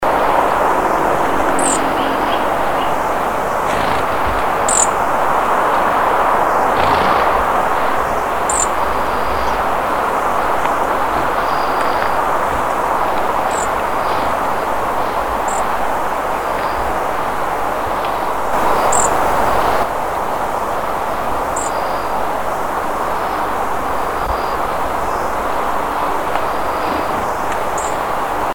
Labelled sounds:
Tawny-breasted Parrotfinch (Erythrura hyperythra)
- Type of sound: call
- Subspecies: intermedia
- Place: Keli Mutu, Flores, Indonesia
- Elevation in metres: 1550
- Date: 1998-08-22